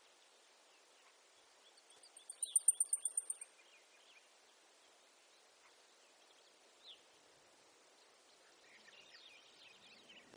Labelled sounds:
Blackpoll Warbler (Setophaga striata)
- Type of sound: song